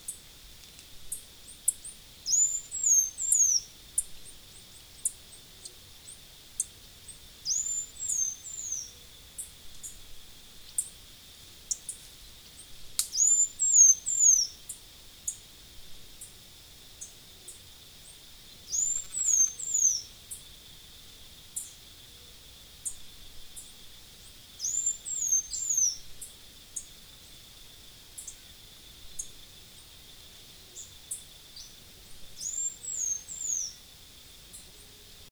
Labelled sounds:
Half-collared Sparrow (Arremon semitorquatus)